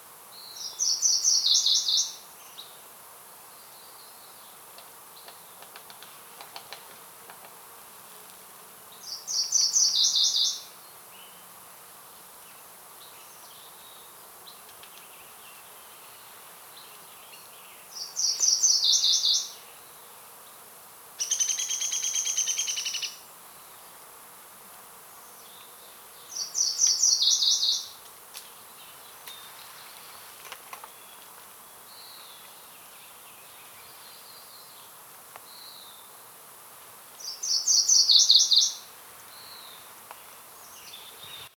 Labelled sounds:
MacGillivray's Warbler (Geothlypis tolmiei)
- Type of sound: song